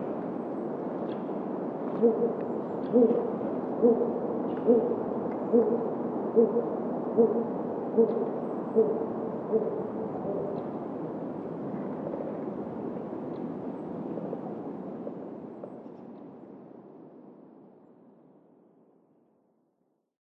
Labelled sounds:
Great Grey Owl (Strix nebulosa)
- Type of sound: song